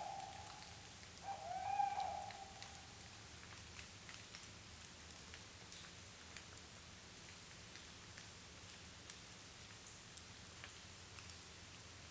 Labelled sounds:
Tawny Owl (Strix aluco)